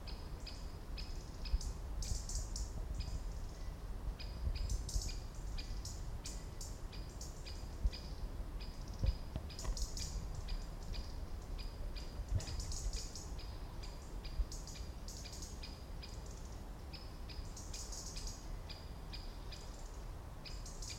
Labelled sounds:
European Robin (Erithacus rubecula)
- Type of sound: alarm call